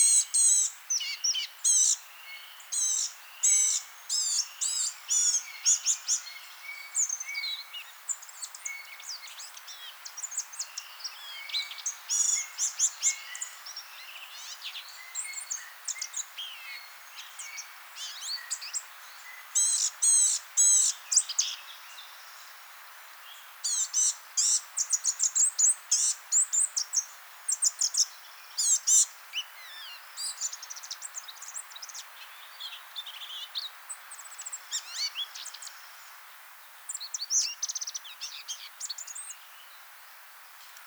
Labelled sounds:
Blue-grey Gnatcatcher (Polioptila caerulea)
- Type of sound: song
- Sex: male
- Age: adult
- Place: George Washington NF, Indian Grave Ridge, Area, Page County, Virginia, United States
- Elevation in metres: 260
- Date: 2023-04-05 13:34